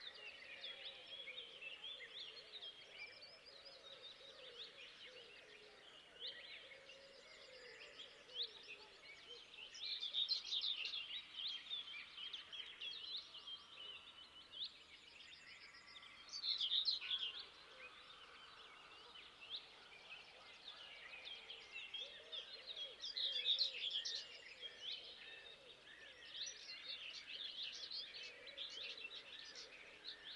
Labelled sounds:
Common Whitethroat (Curruca communis)